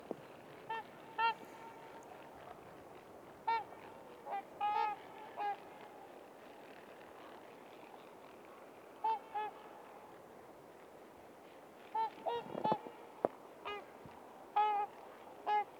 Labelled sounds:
Trumpeter Swan (Cygnus buccinator)
- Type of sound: flight call
- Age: adult
- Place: Sinlaheken Wildlife area, Okanogan County, Washington, United States
- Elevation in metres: 460
- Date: 2019-12-31 08:00
- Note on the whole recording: From same flock as XC518767, this is the final group taking off from a small bit of open water in what was a small frozen lake. They flew almost directly over me to gain altitude before turning 180 deg. and heading south. Wing noise can be heard starting at :21